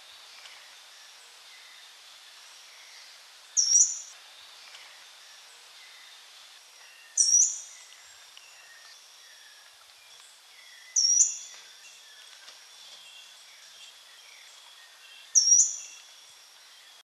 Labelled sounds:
Ochre-lored Flatbill (Tolmomyias flaviventris)
- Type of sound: call